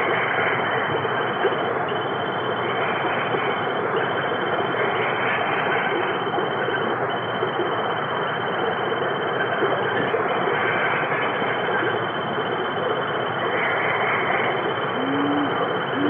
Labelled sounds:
Papuan Frogmouth (Podargus papuensis)
- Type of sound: song